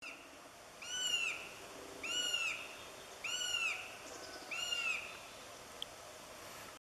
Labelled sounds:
Northern Goshawk (Accipiter gentilis)
- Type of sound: call
- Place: Midville Branch, Lunenburg County, Nova Scotia, Canada
- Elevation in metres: 80
- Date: 2017-09-14 08:30
- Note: Originally uploaded as a mystery recording. Was identified as Accipter gentilis. Have seen same several times at this site, but the individual is usually silent